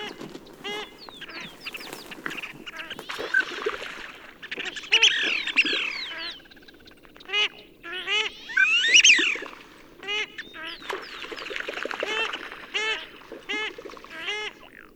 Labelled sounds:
Chiloe Wigeon (Mareca sibilatrix)
- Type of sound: call